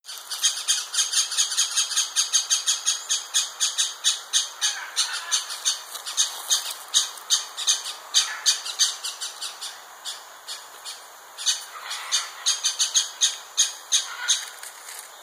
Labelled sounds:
Crimson-bellied Parakeet (Pyrrhura perlata)
- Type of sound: call
- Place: Floresta Amazonica Hotel, Alta Floresta, MT, Brazil
- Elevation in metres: 280
- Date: 2017-08-03 03:00